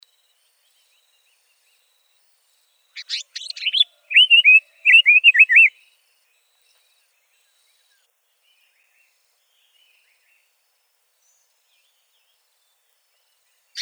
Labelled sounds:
African Paradise Flycatcher (Terpsiphone viridis)
- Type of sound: song
- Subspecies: granti
- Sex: male
- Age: adult
- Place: Goinha, Gorongosa, Sofala Province, Mozambique
- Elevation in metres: 20
- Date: 1965-12-30 08:00